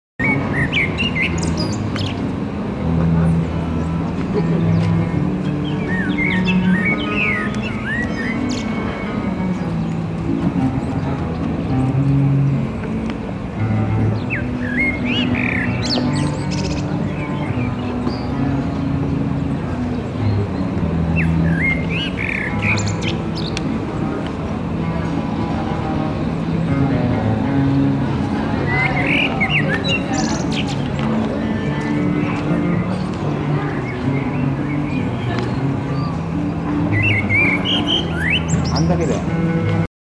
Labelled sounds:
Common Blackbird (Turdus merula)
- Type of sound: song
- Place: Zagreb, City of Zagreb, Croatia
- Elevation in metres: 150
- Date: 2015-05-20 12:30